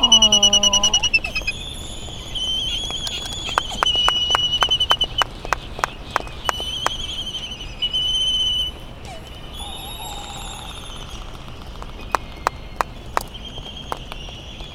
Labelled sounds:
Laysan Albatross (Phoebastria immutabilis)